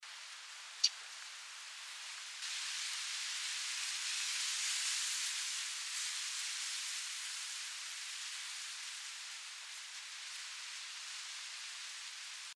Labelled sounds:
Belding's Yellowthroat (Geothlypis beldingi)
- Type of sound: call
- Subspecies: beldingi
- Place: Arroyo San Jacinto, Baja California Sur, Mexico
- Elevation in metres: 5
- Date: 2019-02-19 10:19
- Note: one call